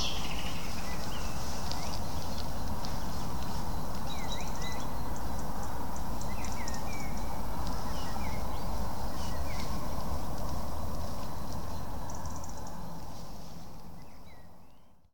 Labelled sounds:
Common Blackbird (Turdus merula)